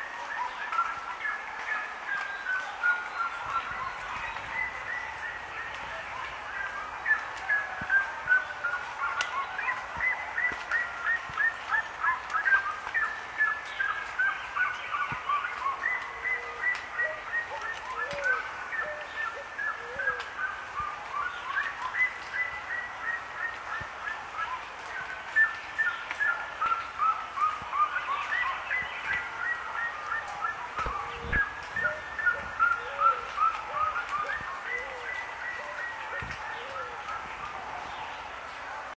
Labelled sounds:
Red-legged Seriema (Cariama cristata)